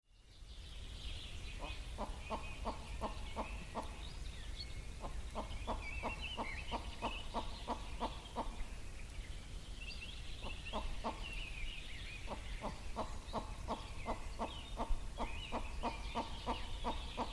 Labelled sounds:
Western Capercaillie (Tetrao urogallus)
- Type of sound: call
- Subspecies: crassirostris
- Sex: female
- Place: Haut-Jura, Ain, France
- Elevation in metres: 1450
- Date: 2008-05-07 07:00
- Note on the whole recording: Female responds to song by male (in distance)